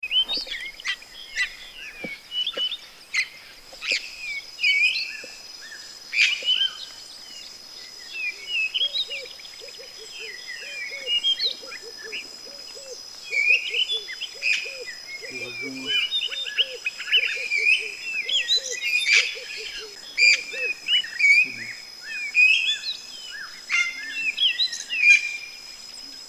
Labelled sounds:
Brown-necked Parrot (Poicephalus fuscicollis)
- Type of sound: song
- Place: Marutswa Forest, Bulwer, KwaZulu-Natal, South Africa
- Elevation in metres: 1500
- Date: 2018-12-26 06:26